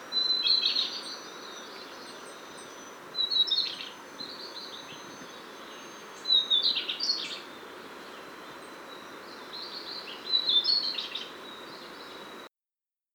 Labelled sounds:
Taiwan Shortwing (Brachypteryx goodfellowi)
- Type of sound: song